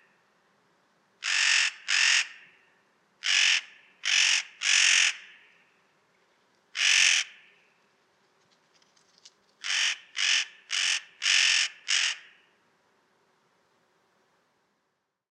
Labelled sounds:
Spotted Nutcracker (Nucifraga caryocatactes)
- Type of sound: call